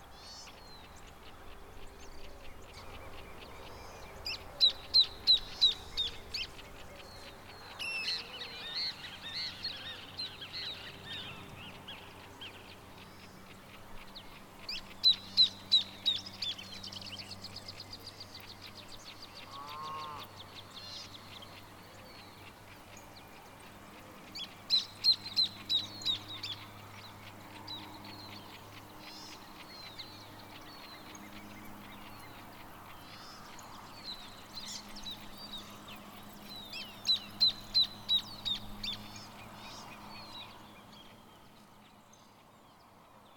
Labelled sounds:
Freckle-breasted Thornbird (Phacellodomus striaticollis)
- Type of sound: song